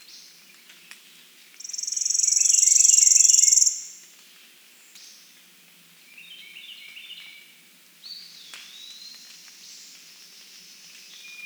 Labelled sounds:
Worm-eating Warbler (Helmitheros vermivorum)
- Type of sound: song